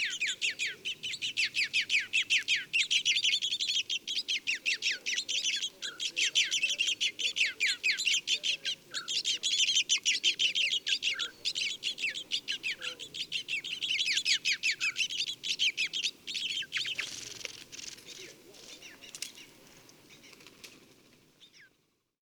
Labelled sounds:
Parrot Crossbill (Loxia pytyopsittacus)
- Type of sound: call